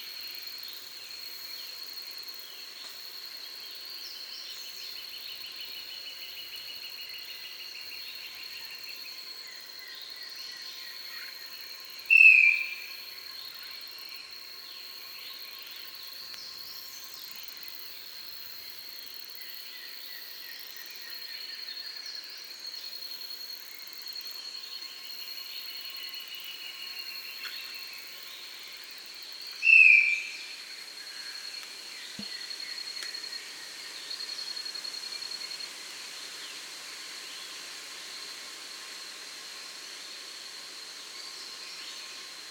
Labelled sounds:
Brown Tinamou (Crypturellus obsoletus)
- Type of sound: call